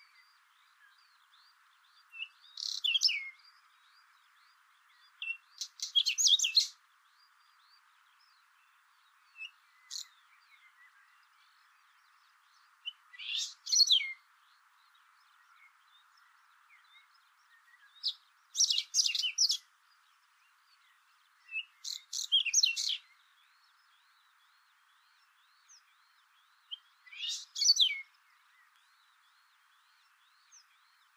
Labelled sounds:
Whinchat (Saxicola rubetra)
- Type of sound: song